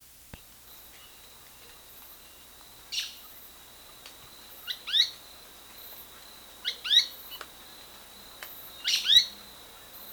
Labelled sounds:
Azara's Spinetail (Synallaxis azarae)
- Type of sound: song
- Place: Parque Regional Barbas-Bremen, Filandia, Quindio. Sector Bremen-La Popa, Colombia
- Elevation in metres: 1900
- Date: 2008-02-06 06:00
- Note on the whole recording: OHM23A 0233